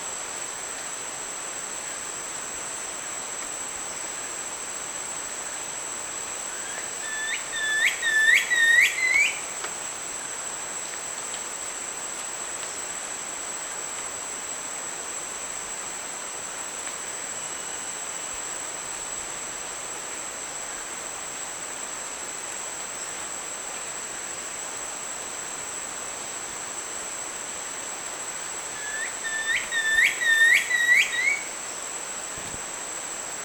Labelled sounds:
Northern Barred Woodcreeper (Dendrocolaptes sanctithomae)
- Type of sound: song